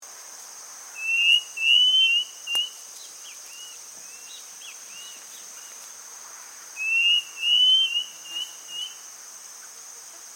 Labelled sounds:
Striped Cuckoo (Tapera naevia)
- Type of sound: song
- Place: Campo Mourao, Paraná., Brazil
- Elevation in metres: 600
- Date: 2013-10-05 17:30
- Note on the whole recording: Duet song?